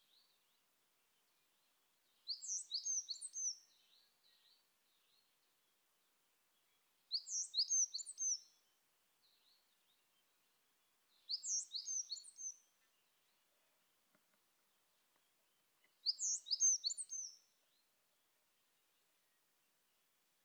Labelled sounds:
Yellow-bellied Tit (Pardaliparus venustulus)
- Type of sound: song